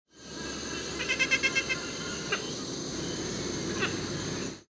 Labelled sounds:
Trumpeter Hornbill (Bycanistes bucinator)
- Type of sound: call
- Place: Amani nature reserve, Tanga, Tanzania
- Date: 2019-11-04 17:30
- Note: Soft calls of a single bird